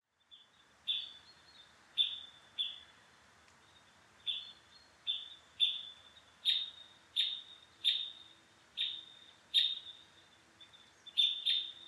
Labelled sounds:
Parrot Crossbill (Loxia pytyopsittacus)
- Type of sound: flight call
- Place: Kåddis, Umeå, Västerbottens län, Sweden
- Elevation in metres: 60
- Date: 2023-10-03 07:00
- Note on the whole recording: SNR 52dB (ISO/ITU). Call type N21